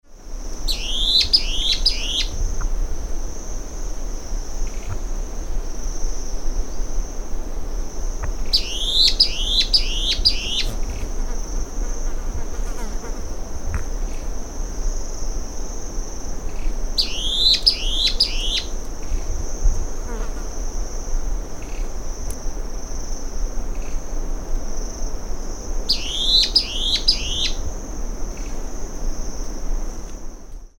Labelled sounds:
Fuscous Flycatcher (Cnemotriccus fuscatus)
- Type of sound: call?
- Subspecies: duidae
- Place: Afuasi, San Martin, Peru
- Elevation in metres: 450
- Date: 2008-12-08 11:00